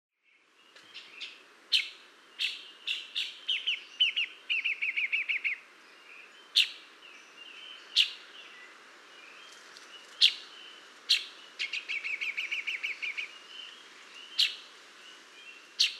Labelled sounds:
Sharpe's Greenbul (Phyllastrephus alfredi)
- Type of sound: song
- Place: Chowo forest, Nyika NP, Zambia
- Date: 2017-12-09 05:30